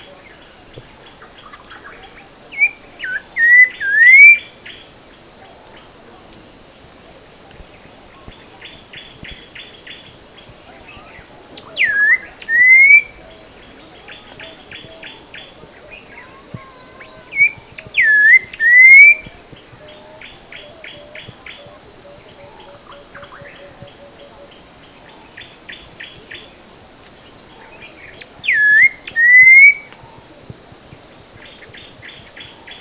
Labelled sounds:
Tanzanian Illadopsis (Illadopsis distans)
- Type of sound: song